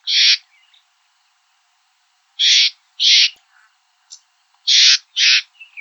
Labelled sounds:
Common Whitethroat (Curruca communis)
- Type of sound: call
- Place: Klerksdorp (near Orkney), Northern Free State, Free State, South Africa
- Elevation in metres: 1300
- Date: 2018-12-09 03:30
- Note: Contact call in riverine vegetation. Noise reduced. Very shy